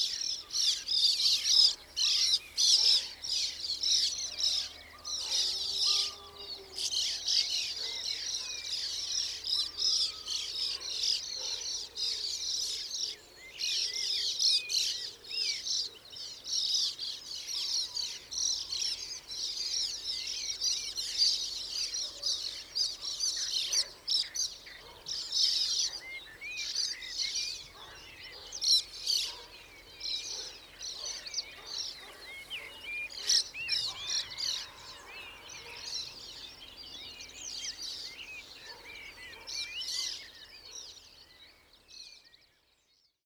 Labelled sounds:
Sand Martin (Riparia riparia)